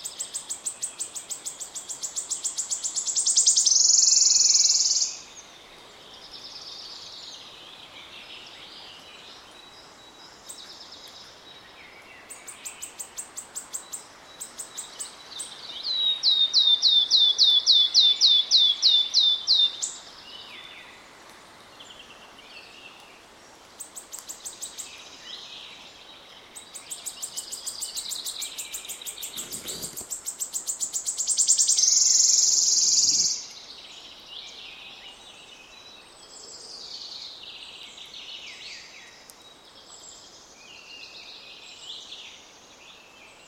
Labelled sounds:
Wood Warbler (Phylloscopus sibilatrix)
- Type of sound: song